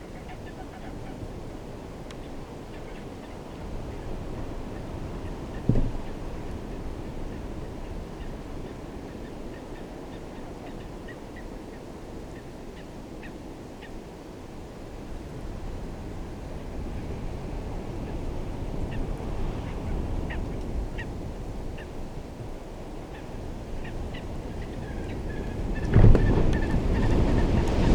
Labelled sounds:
Gyrfalcon (Falco rusticolus)
- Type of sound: song